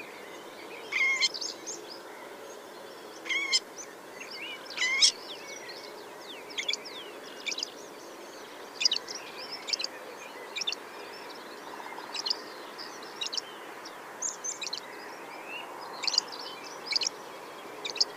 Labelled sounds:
Great Grey Shrike (Lanius excubitor)
- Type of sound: song